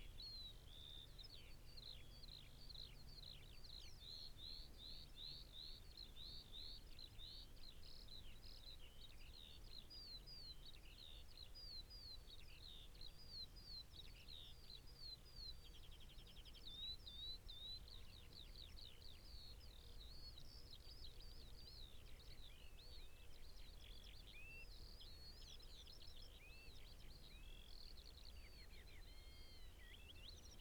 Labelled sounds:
Eurasian Skylark (Alauda arvensis)
- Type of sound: song